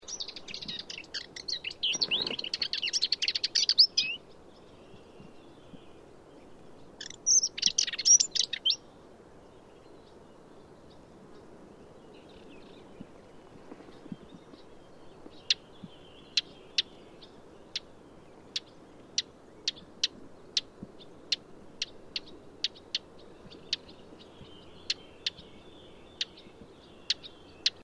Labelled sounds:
Subalpine Warbler (Sylvia cantillans)
- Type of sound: call, song
- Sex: male
- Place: L'Anoia (near El Bruc), Barcelona, Catalunya, Spain
- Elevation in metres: 700
- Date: 2015-06-09 12:10